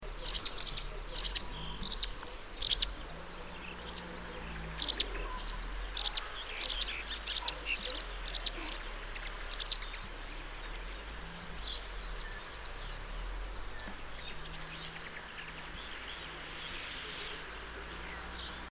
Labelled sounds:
Barn Swallow (Hirundo rustica)
- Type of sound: alarm call
- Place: Janowica village, Poland
- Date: 2010-05-09 14:00
- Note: alarm call of male on Hobby